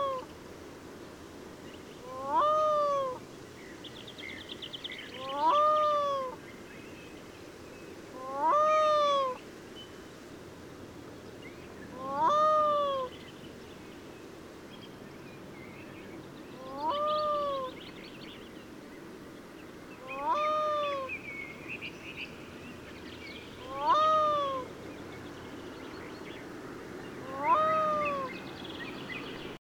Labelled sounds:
Black-throated Loon (Gavia arctica)
- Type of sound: alarm call